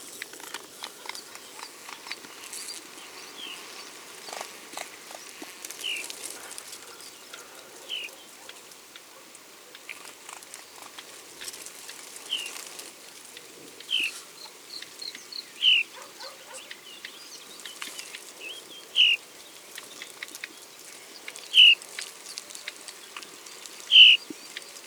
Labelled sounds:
Bluethroat (Luscinia svecica)